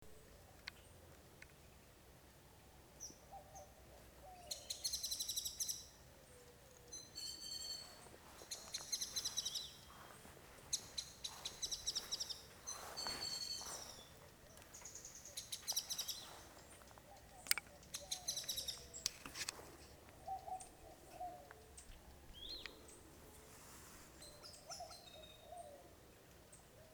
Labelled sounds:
Sad Flycatcher (Myiarchus barbirostris)
- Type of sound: call, song
- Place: Green Castle Estate House, Robins Bay, Saint Mary Parish, Jamaica
- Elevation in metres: 120
- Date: 2015-01-17 07:00